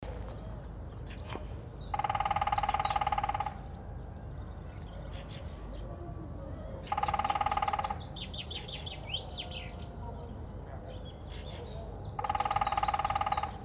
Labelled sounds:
Great Spotted Woodpecker (Dendrocopos major)
- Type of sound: drumming
- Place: Mykolaivs'kyi district, Lviv Oblast, Ukraine
- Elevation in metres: 260
- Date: 2020-03-29 11:00